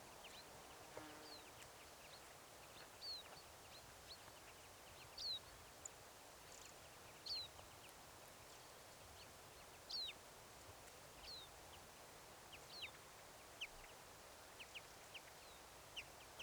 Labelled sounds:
Eurasian Siskin (Spinus spinus)
- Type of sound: flight call
- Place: Armorique Natural Regional Park (near Ouessant), Finistère, Bretagne, France
- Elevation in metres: 30
- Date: 2018-10-30 09:00